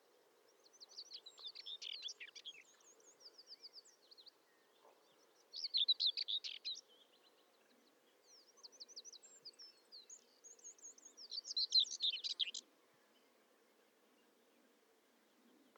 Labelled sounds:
Common Whitethroat (Curruca communis)